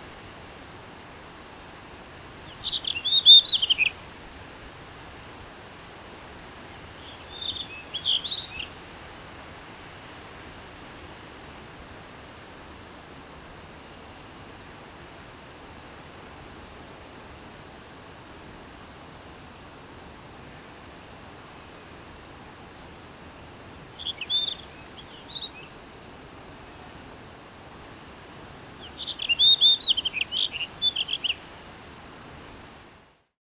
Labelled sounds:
Blue Rock Thrush (Monticola solitarius)
- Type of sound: song